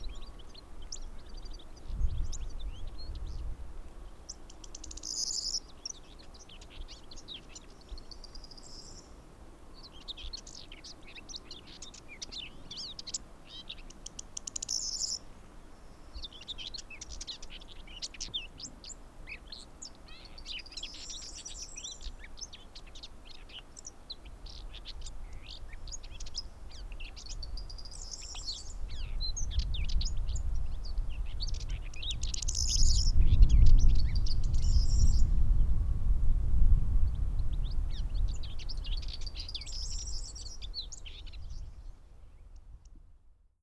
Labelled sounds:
Common Whitethroat (Curruca communis)
- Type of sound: song